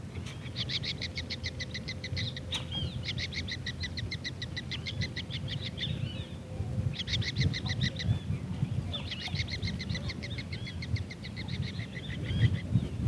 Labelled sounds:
South American Tern (Sterna hirundinacea)
- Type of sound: begging call
- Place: APA da Lagoa de Itaipu, Niterói, RJ, Brazil
- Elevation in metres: 0
- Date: 2021-09-15 09:05